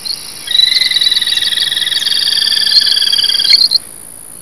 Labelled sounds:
Rufous-faced Crake (Laterallus xenopterus)
- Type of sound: alarm call
- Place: Aparecida de Goiânia, ( Serra das Areias), Brazil
- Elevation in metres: 850
- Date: 2017-04-02 09:00
- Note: Área de veredas - indivíduos vocalizando com ajuda do play em diversos ângulos do seu habitat - Veredas abundantes na área próximos ao Rio Dourado - Aparecida de Goiânia - Avanó imobiliário de chácaras e loteamentos próximos á sua área d atuação